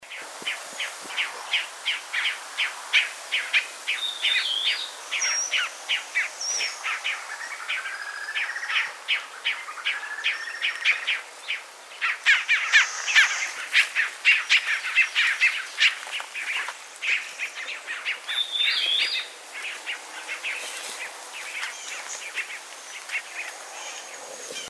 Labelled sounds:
Scarlet-throated Tanager (Compsothraupis loricata)
- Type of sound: call
- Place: Near Jaguaquara, Bahia, Brazil
- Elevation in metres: 750
- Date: 2013-01-25 11:00
- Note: Response to playback from 2 members of a group of 4-5 individuals (only one of which showed any red on throat; same group as in XC122602) as they flew over, farther into deciduous woodland. Playback had drawn them in from quite a distance. Very icterid-like in voice and behavior, but also reminiscent of Sericossypha in being vocal and moving in a group